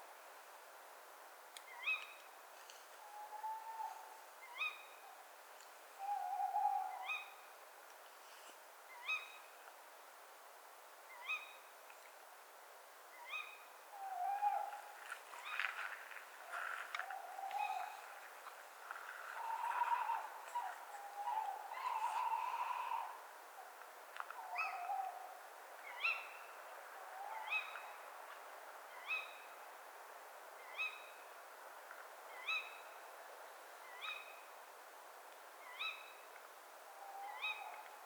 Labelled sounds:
Tawny Owl (Strix aluco)